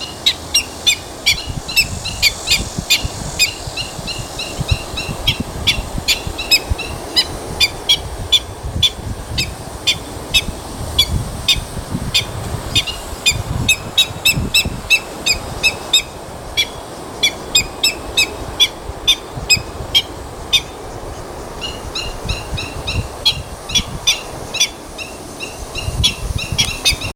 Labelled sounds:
Black-winged Stilt (Himantopus himantopus)